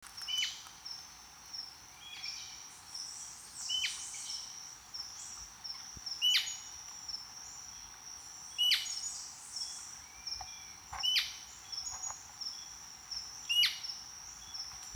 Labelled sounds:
Amazonian Royal Flycatcher (Onychorhynchus coronatus)
- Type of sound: call
- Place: Dom Eliseu, Pará, Brazil
- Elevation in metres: 260
- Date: 2019-01-20 06:30
- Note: FCF 2554